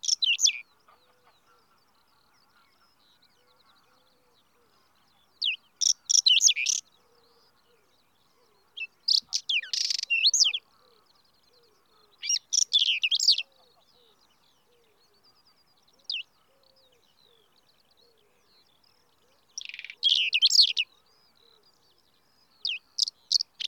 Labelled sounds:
Whinchat (Saxicola rubetra)
- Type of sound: song